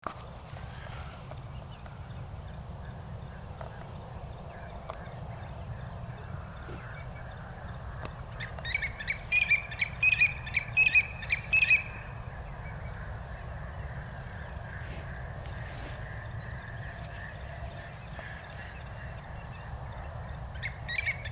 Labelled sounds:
Orange River Francolin (Scleroptila gutturalis)
- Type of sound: call
- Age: adult
- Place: Seven Dams Conservancy, Bloemfontein, Free State, South Africa
- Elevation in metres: 1400
- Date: 2019-12-21 06:30